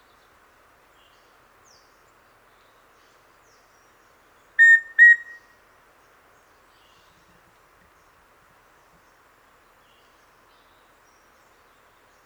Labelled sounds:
Rufous-breasted Antthrush (Formicarius rufipectus)
- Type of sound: song